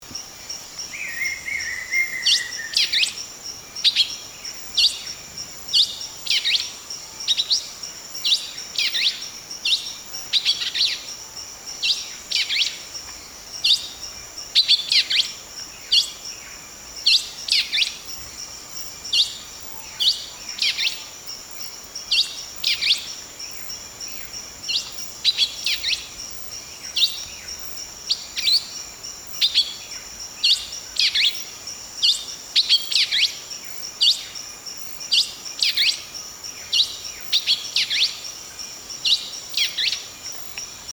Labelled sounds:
Silver-beaked Tanager (Ramphocelus carbo)
- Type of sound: dawn song, song
- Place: Cristalino Jungle Lodge, Torre 1, Alta Floresta, State of Mato Grosso, Brazil
- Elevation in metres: 260
- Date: 2018-11-09 06:00
- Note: About 25ft away in a clearing surrounded by forest near river. *Originally IDed as Red-capped Cardinal and was corrected